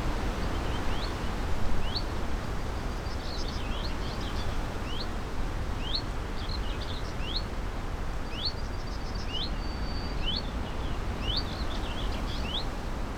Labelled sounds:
Common Chiffchaff (Phylloscopus collybita)